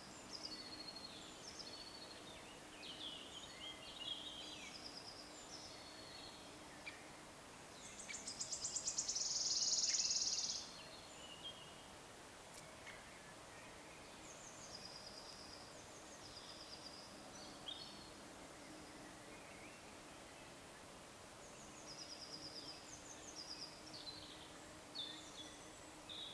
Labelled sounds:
Wood Warbler (Phylloscopus sibilatrix)
- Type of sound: song